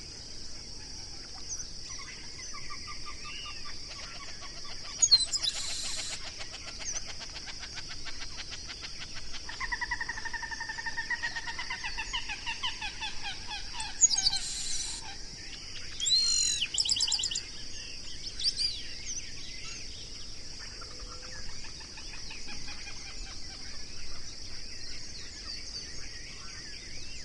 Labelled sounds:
Chestnut-capped Blackbird (Chrysomus ruficapillus)
- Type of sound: song